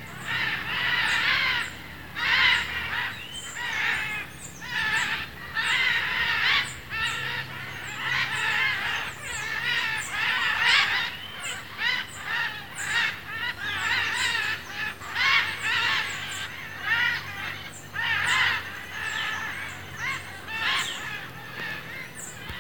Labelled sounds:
Military Macaw (Ara militaris)
- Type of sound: flight call